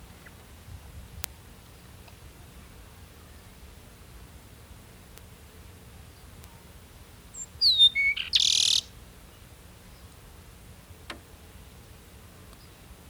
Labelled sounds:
Peruvian Meadowlark (Leistes bellicosus)
- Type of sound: song